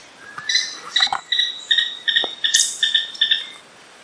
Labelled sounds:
Eye-ringed Tody-Tyrant (Hemitriccus orbitatus)
- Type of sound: song
- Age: adult
- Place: Itapoá, Santa Catarina, Brazil
- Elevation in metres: 20
- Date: 2020-02-14 8:37